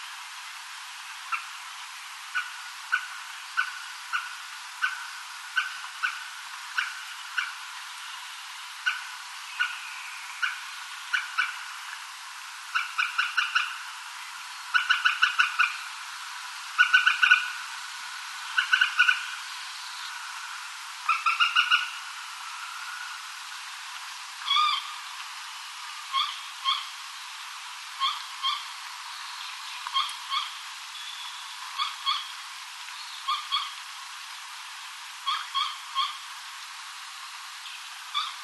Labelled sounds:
Common Moorhen (Gallinula chloropus)